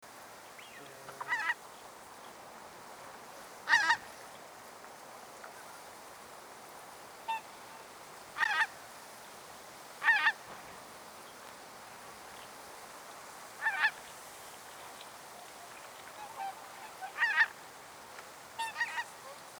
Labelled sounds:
Tundra Bean Goose (Anser serrirostris)
- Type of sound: flight call
- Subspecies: rossicus
- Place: Dzwonowo Fish Pounds, Western Pomerania, Poland
- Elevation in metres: 40
- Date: 2018-03-18 07:30